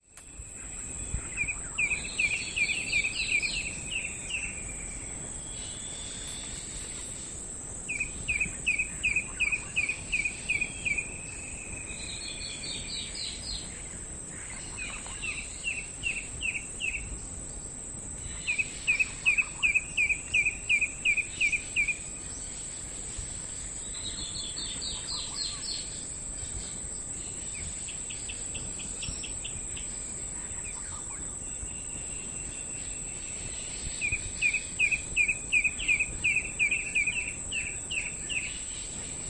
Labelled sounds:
Stripe-chested Antwren (Myrmotherula longicauda)
- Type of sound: song
- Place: Maronal below Galicia, río Tapiche, Peru
- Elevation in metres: 100
- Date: 2012-11-06 07:35
- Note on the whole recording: Habitat: Scrubby bamboo and with mixed with short trees and vine tangles on waterlogged but not flooded soil (floods for much of the year). Scattered larger trees, including Ficus and Cecropia